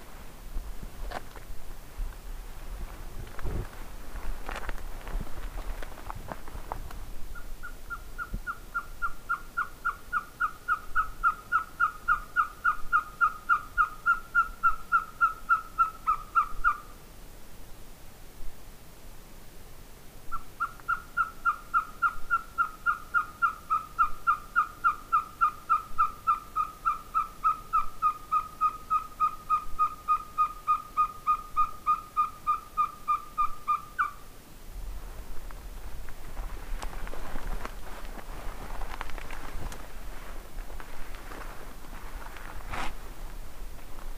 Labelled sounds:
Austral Pygmy Owl (Glaucidium nana)
- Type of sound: song